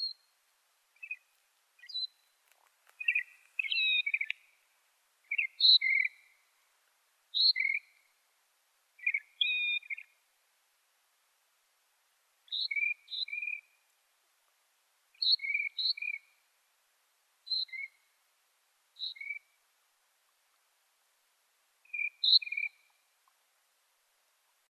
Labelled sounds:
Loggerhead Shrike (Lanius ludovicianus)
- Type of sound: song